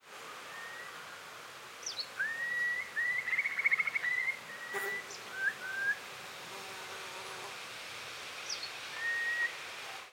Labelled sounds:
Eurasian Curlew (Numenius arquata)
- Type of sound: call
- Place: Landkreis Vorpommern-Greifswald (near Bugewitz), Mecklenburg-Vorpommern, Germany
- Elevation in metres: 0
- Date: 2020-07-13 18:30